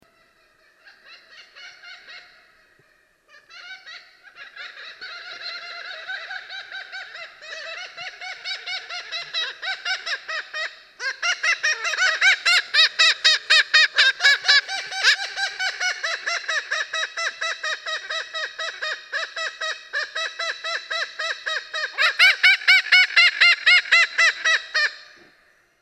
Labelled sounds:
Thick-billed Parrot (Rhynchopsitta pachyrhyncha)
- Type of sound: call
- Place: Cerro Cinco Millas, near Madera, Chihuahua, Mexico
- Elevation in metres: 2700
- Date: 2021-08-11 10:02
- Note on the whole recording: two birds flew in to adjacent trees, then two more came into the area, one then another left, circled around, back and forth, and the like; small colony on Cerro Las Garrochas; some rather quiet conversational calls, e.g., after 4:28